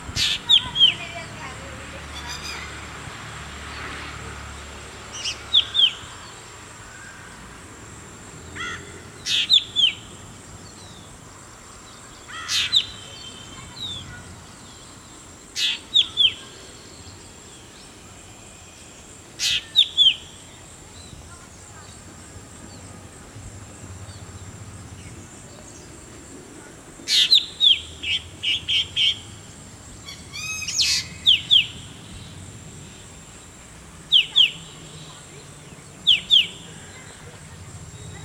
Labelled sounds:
Black Drongo (Dicrurus macrocercus)
- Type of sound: call
- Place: Wildlife Institute of India, Dehradun, Uttarakhand, India
- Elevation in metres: 600
- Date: 2017-07-15 12:30
- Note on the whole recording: Bird started calling from a low perch on the edge of the forest near the road. It was just after the a good spell of rain that all the birds became active. This individual was also seen mimicking Shikra's call in between